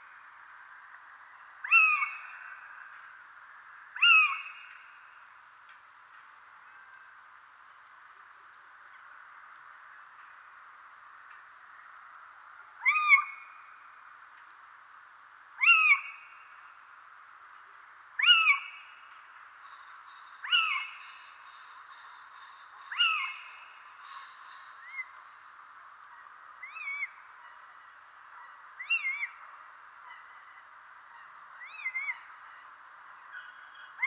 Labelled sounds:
Little Owl (Athene noctua)
- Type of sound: song